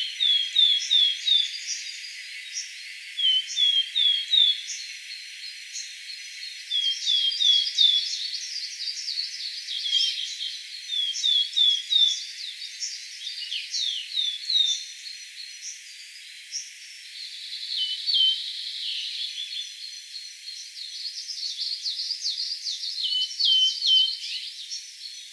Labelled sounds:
Willow Tit (Poecile montanus)
- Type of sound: song